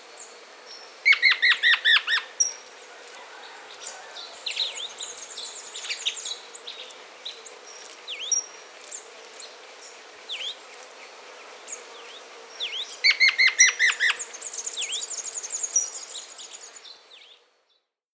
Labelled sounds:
Straight-billed Woodcreeper (Dendroplex picus)
- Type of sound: call, song
- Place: Mana Dulce, Cundinamarca, Colombia
- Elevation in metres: 380
- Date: 2020-03-21 07:00